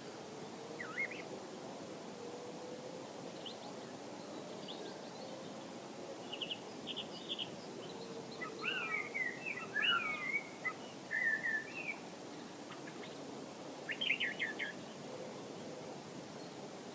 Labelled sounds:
Song Thrush (Turdus philomelos)
- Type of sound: song